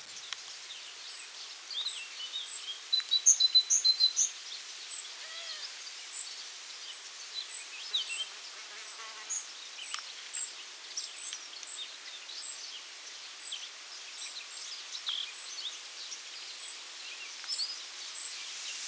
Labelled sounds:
Mediterranean Flycatcher (Muscicapa tyrrhenica)
- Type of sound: call
- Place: Arrondissement de Bastia (near Lucciana), Haute-Corse, Corsica, France
- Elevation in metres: 0
- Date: 2022-06-27 10:00